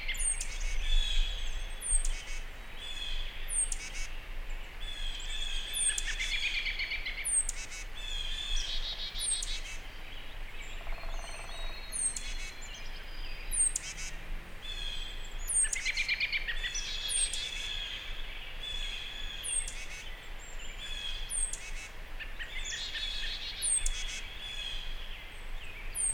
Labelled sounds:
Tufted Titmouse (Baeolophus bicolor)